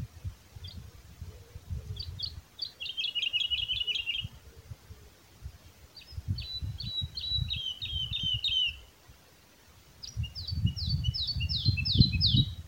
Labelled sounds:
Woodlark (Lullula arborea)
- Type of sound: song